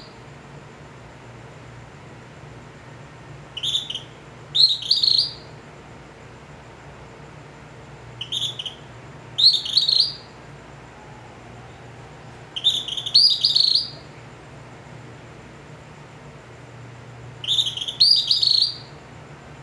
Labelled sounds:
Tropical Kingbird (Tyrannus melancholicus)
- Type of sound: song